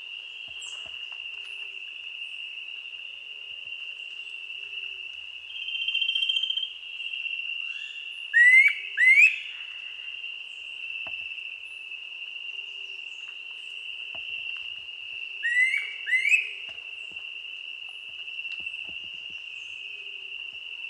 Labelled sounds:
Santa Marta Antpitta (Grallaria bangsi)
- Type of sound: song